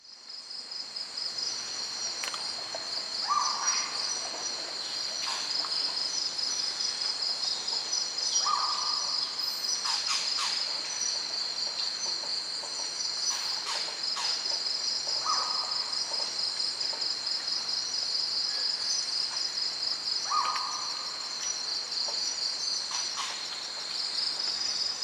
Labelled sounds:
Asian Barred Owlet (Glaucidium cuculoides)
- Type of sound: call
- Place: Huai Kha Khaeng Wildlife Sanctuary, Amphoe Mae Poen, Chang Wat Nakhon Sawan, Thailand
- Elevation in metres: 220
- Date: 2014-12-07 18:00
- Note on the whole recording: Single-note call